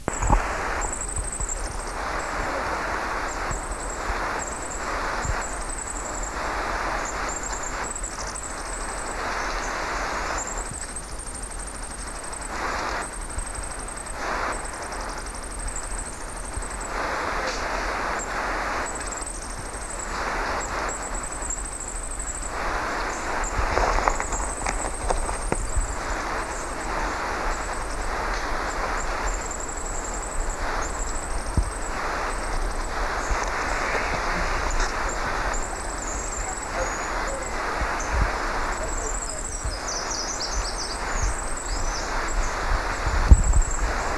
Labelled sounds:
Pearled Treerunner (Margarornis squamiger)
- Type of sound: song?
- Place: Mindo Cloudforest Reserve, San Tadeo, Pichincha, Ecuador
- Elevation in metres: 1800
- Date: 1996-11-23
- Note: Two birds. Sampled at 48kHz due to high pitch of calls